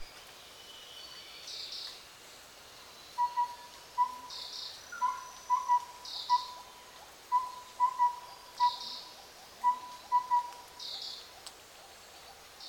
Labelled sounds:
Collared Owlet (Taenioptynx brodiei)
- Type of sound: song
- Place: Fraser's Hill, Pahang, Malaysia
- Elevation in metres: 1200
- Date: 2012-10-24 10:00